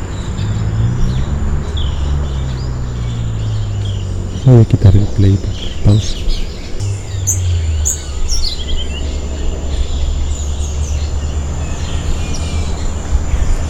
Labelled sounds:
Scaly-breasted Hummingbird (Phaeochroa cuvierii)
- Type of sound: song